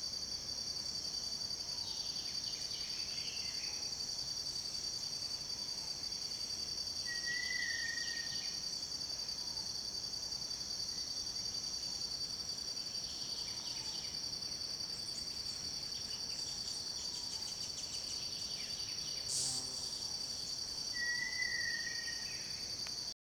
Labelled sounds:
Little Tinamou (Crypturellus soui)
- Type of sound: song